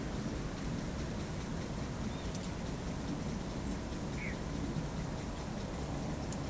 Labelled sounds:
Little Bittern (Ixobrychus minutus)
- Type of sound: nocturnal flight call
- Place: Moeskroen, Henegouwen, Waals Gewest, Belgium
- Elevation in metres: 40
- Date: 2020-08-05 23:50
- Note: maybe a distant Little Bittern ?